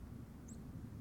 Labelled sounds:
European Rock Pipit (Anthus petrosus)
- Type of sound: flight call
- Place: Leersum, Utrechtse Heuvelrug, Utrecht, Netherlands
- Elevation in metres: 10
- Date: 2023-10-28 12:30